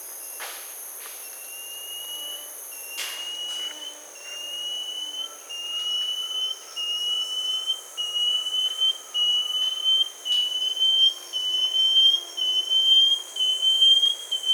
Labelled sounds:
Banded Antbird (Dichrozona cincta)
- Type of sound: song
- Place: Reserva Natural La Isla Escondida, Orito, Putumayo, Colombia
- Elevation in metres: 850
- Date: 2018-12-26 16:30